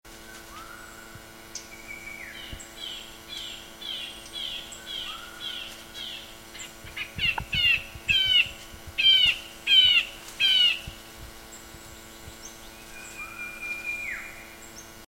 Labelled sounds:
Ashy-headed Babbler (Pellorneum cinereiceps)
- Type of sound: call
- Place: Palawan; near Sabang, Philippines
- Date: 2010-04-20